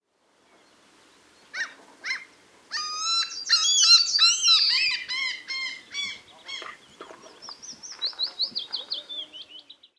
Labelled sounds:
Common Gull (Larus canus)
- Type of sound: call, song
- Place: Vendesund, Sømna, Nordland, Norway
- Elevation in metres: 0
- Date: 2021-06-05 18:35